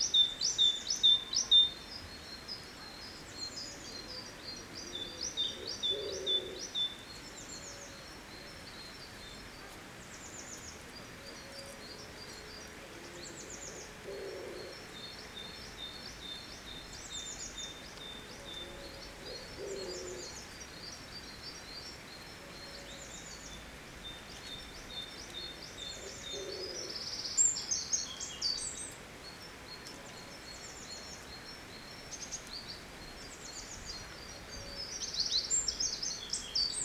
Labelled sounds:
Common Wood Pigeon (Columba palumbus)
- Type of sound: song